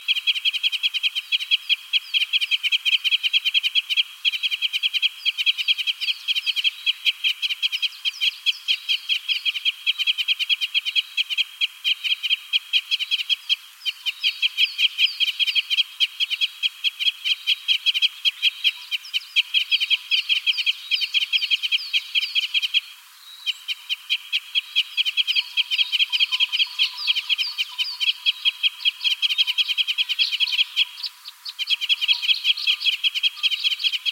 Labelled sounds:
Red Crossbill (Loxia curvirostra)
- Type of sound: call
- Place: Eriz, Thun District, Canton of Bern, Switzerland
- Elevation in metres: 1300
- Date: 2015-04-26 17:30